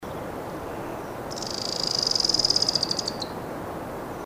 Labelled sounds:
Pale-tailed Canastero (Asthenes huancavelicae)
- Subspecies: usheri
- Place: Santa Rosa, Apurimac, Peru
- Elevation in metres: 2000
- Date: 2008-07-07 06:30
- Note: song without playback